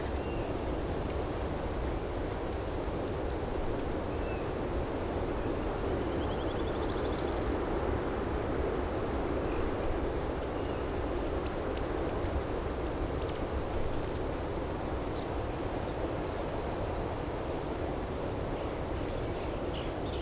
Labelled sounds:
White-chinned Thistletail (Asthenes fuliginosa)